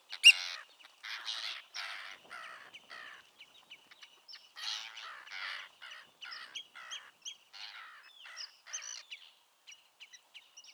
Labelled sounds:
Arctic Tern (Sterna paradisaea)
- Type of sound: call, flight call
- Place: Flatey Island, Iceland
- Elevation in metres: 0
- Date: 2018-07-17 12:00